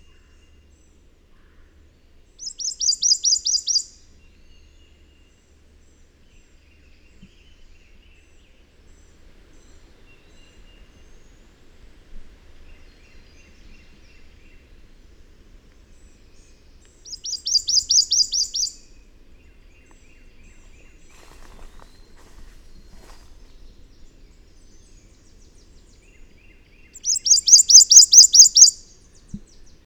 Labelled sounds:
Prothonotary Warbler (Protonotaria citrea)
- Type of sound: song